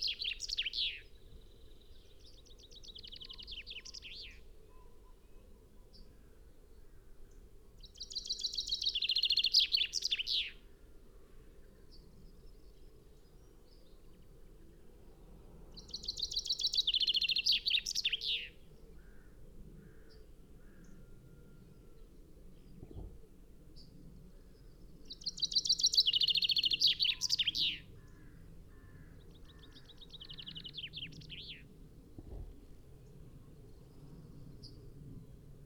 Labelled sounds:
Common Chaffinch (Fringilla coelebs)
- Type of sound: song